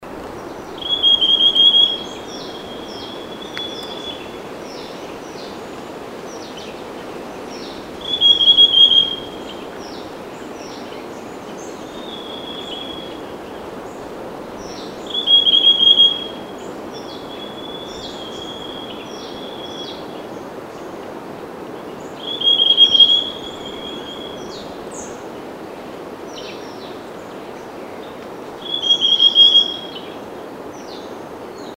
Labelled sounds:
Rufous Sibia (Heterophasia capistrata)
- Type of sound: song
- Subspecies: bayleyi
- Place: Wangdue Valley, Bhutan
- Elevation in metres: 1800
- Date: 2012-11-08 10:00
- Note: A large group moving through roadside forest and understory with some Yuhinas